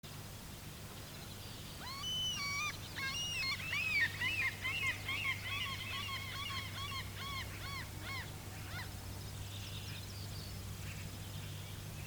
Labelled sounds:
Common Gull (Larus canus)
- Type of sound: song
- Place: Zapolyarnyy rayon, Nenetskiy, Russian Federation
- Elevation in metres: 0
- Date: 2017-06-22 23:30